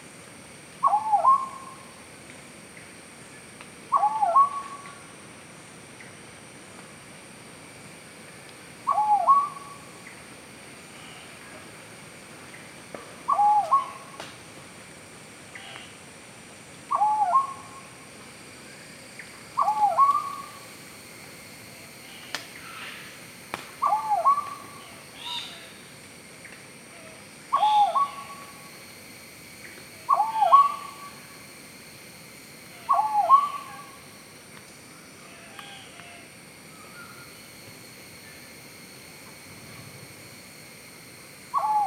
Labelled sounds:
New Guinea Friarbird (Philemon novaeguineae)
- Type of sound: song